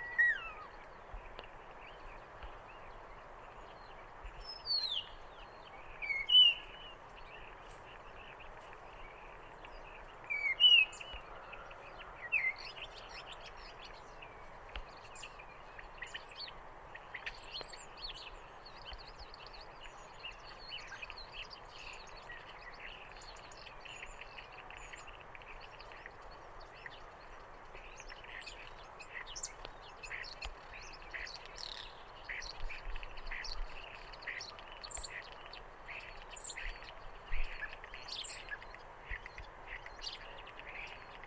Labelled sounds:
Common Starling (Sturnus vulgaris)